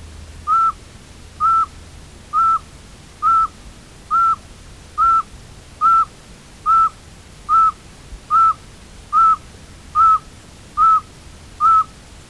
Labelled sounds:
Yungas Pygmy Owl (Glaucidium bolivianum)
- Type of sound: song